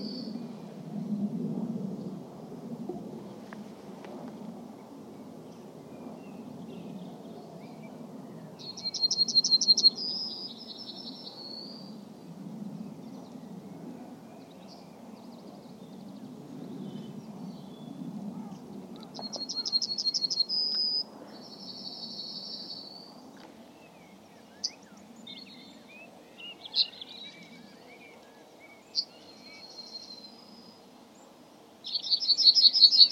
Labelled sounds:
Yellowhammer (Emberiza citrinella)